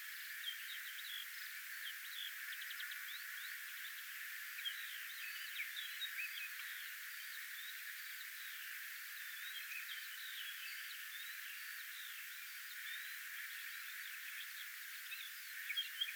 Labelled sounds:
Eurasian Skylark (Alauda arvensis)
- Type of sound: flight call